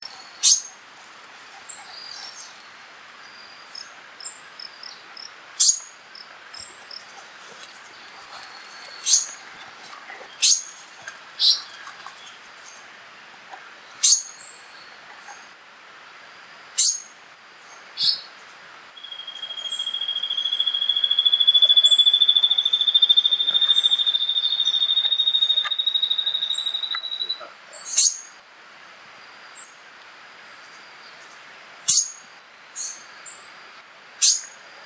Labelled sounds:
Black-cheeked Gnateater (Conopophaga melanops)
- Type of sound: call, song
- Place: Antonina, Parana Pousada Vila Flor Sede Orninthos, Brazil
- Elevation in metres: 120
- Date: 2019-04-16 7:10